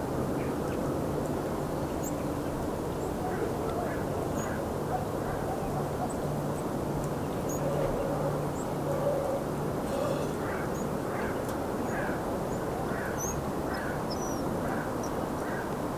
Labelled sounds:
Hawfinch (Coccothraustes coccothraustes)
- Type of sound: quiet song
- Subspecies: coccothraustes
- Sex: male
- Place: Cheboksary, gorod Cheboksary, Chuvashskaya Respublika, Russian Federation
- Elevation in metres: 70
- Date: 2015-03-03 17:00